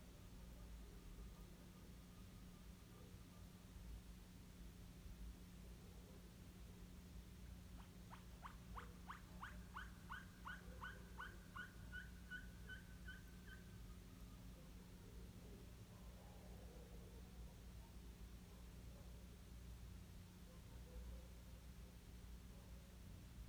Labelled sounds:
Ferruginous Pygmy Owl (Glaucidium brasilianum)